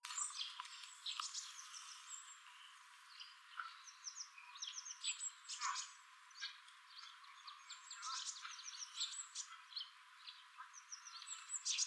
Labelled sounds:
Eurasian Tree Sparrow (Passer montanus)
- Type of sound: call
- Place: Bobingen / Schwettinger -in Bayern, Germany
- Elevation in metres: 516
- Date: 2022-02-04